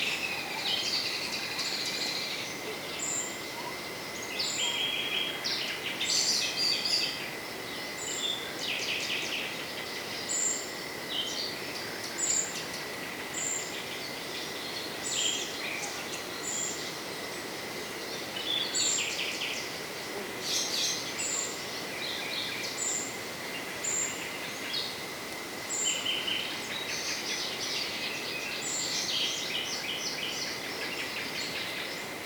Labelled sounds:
Short-toed Treecreeper (Certhia brachydactyla)
- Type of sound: call, song
- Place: Vila Nova de Cacela (near Tavira), Vila Real de Santo António, Faro, Portugal
- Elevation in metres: 0
- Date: 2019-05-04 20:26